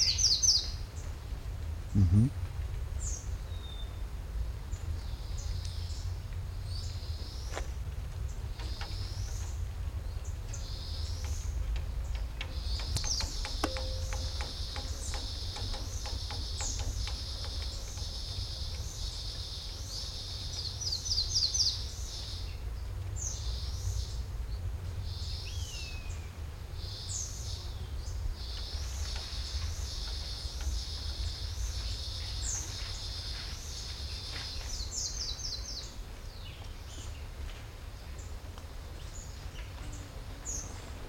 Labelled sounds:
Black-capped Tanager (Stilpnia heinei)
- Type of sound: call